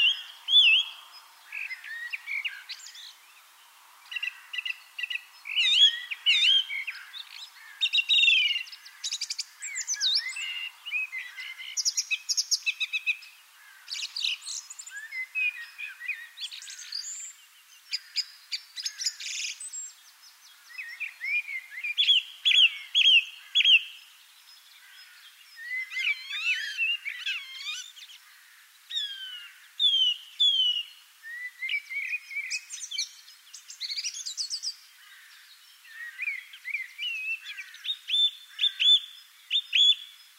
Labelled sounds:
Song Thrush (Turdus philomelos)
- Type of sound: song